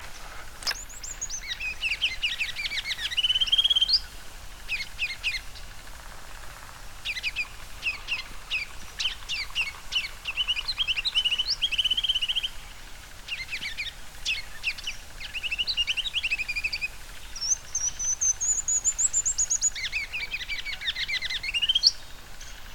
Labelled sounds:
Ruby-crowned Kinglet (Corthylio calendula)